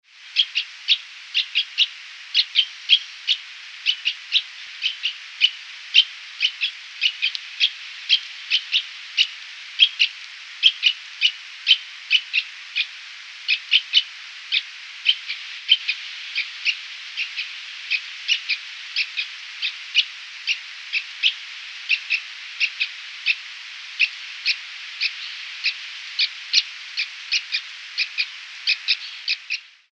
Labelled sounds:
Crag Chilia (Ochetorhynchus melanurus)
- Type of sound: song
- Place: Melocoton, Maipo, Region Metropolitana, Chile
- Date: 2001-07-28